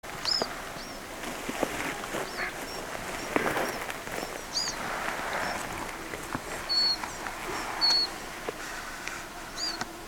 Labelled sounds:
Common Chiffchaff (Phylloscopus collybita)
- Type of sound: call
- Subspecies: tristis
- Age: adult, juvenile
- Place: Khonuu, Momskiy Natsional'nyy Ulus, Respublika Sakha (Yakutiya), Russian Federation
- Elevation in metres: 190
- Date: 2021-07-20 09:00